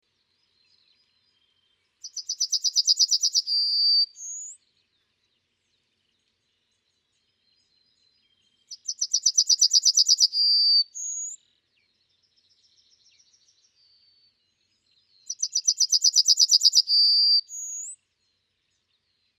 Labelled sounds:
Yellowhammer (Emberiza citrinella)
- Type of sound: song
- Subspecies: citrinella
- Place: Gmina Piątek (near Sypin), łęczycki, województwo łódzkie, Poland
- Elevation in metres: 100
- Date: 2018-05-20 09:00